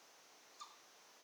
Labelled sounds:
Boreal Owl (Aegolius funereus)
- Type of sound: call
- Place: Hochtaunuskreis (near Kronberg im Taunus), Darmstadt, Hessen, Germany
- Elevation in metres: 700
- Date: 2020-04-11 00:30